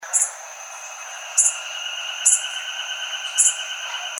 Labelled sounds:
Violet-tailed Sylph (Aglaiocercus coelestis)
- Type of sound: call
- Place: Pnn Tatama, Municipio de Pueblo Rico, Colombia
- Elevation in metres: 1900
- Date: 2010-01-20 08:00